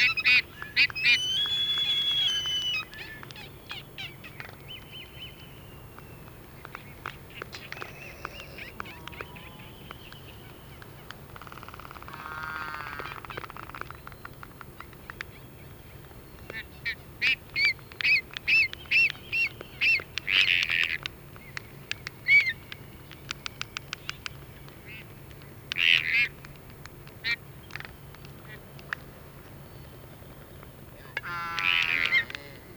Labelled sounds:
Black-footed Albatross (Phoebastria nigripes)
- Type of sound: call, song
- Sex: female, male
- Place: Sand Island, Midway Atoll, United States
- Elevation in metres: 10
- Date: 1997-12-22 08:30
- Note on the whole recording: Black-footed albatross soundscape ... starts with laysan then black-footed pair begin ... parabolic ... unfiltered